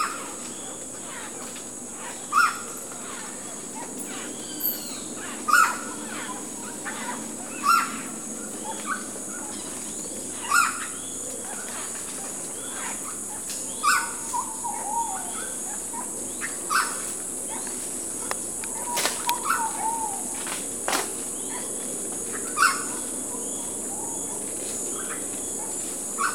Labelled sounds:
Montezuma Oropendola (Psarocolius montezuma)
- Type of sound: call